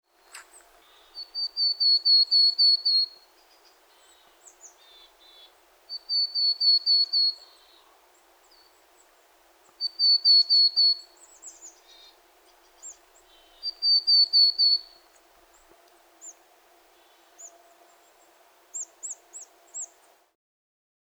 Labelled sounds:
Willow Tit (Poecile montanus)
- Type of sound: call, song
- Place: Gmina Lipowiec Kościelny, mławski, mazowieckie, Poland
- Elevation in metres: 150
- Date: 2017-02-13 09:00